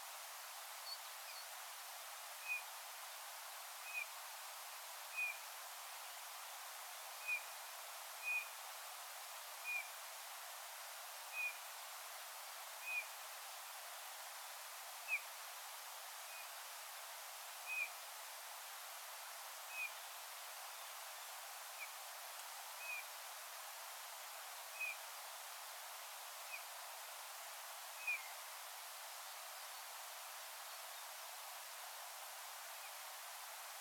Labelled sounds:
Eurasian Bullfinch (Pyrrhula pyrrhula)
- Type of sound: call